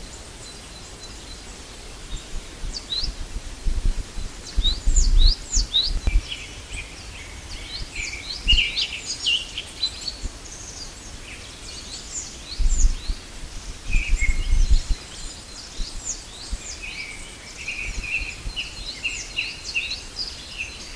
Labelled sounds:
Coal Tit (Periparus ater)
- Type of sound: song